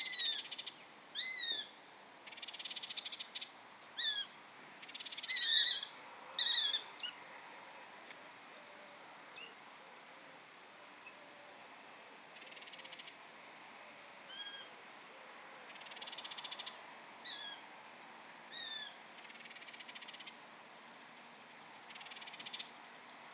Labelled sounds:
Eurasian Sparrowhawk (Accipiter nisus)
- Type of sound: begging call